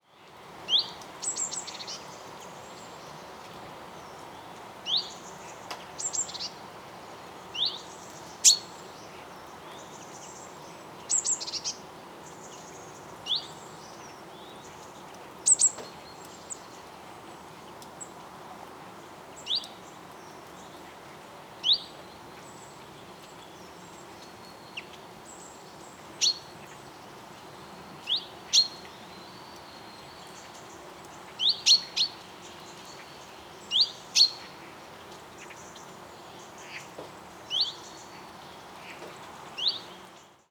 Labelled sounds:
Common Chiffchaff (Phylloscopus collybita)
- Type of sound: call
- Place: Ballan-Miré, Indre-et-Loire, Centre, France
- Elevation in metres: 90
- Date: 2021-12-26 09:44
- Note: High-pass filtered (1000Hz, 6dB). fr-2le + pro mini parabolic + pluggy em272